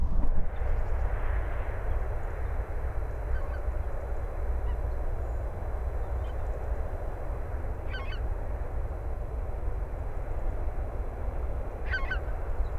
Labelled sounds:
Greater White-fronted Goose (Anser albifrons)
- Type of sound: flight call
- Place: Linden, Cuijk, North Brabant, Netherlands
- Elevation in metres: 10
- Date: 2024-01-19 09:30